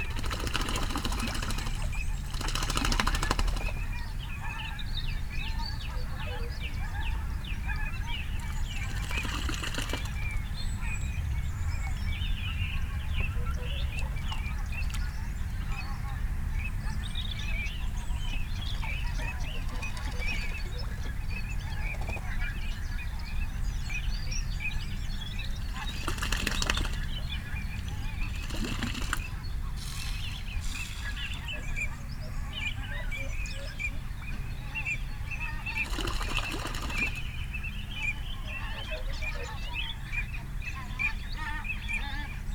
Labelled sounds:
Song Thrush (Turdus philomelos)
- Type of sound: song